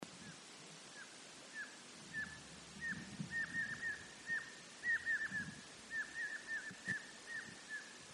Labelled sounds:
Canada Jay (Perisoreus canadensis)
- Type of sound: call
- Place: Tanada Lake, Wrangell - St. Elias National Park, Alaska, United States
- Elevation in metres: 902
- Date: 2015-03-29 17:53